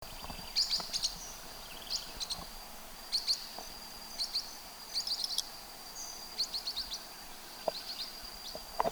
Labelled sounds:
Cobalt-rumped Parrotlet (Forpus xanthopterygius)
- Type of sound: flight call
- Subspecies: flavissimus
- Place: Eunápolis, Bahia, Brazil
- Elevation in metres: 200
- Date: 2013-08-15 06:30
- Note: FCF0949 - Fonoteca Casa da Floresta